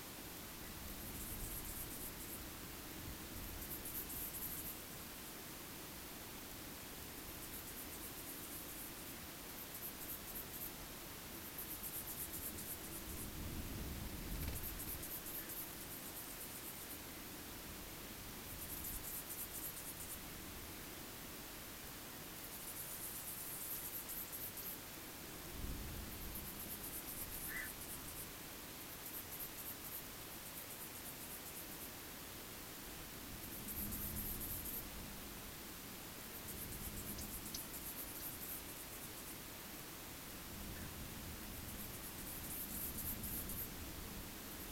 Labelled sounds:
Black-crowned Night Heron (Nycticorax nycticorax)
- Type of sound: nocturnal flight call